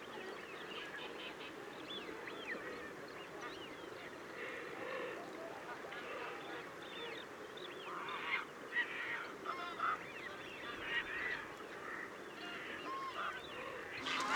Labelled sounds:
Bar-headed Goose (Anser indicus)